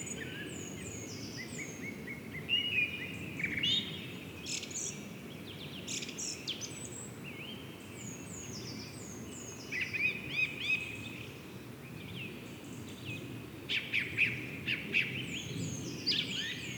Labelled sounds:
Song Thrush (Turdus philomelos)
- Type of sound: song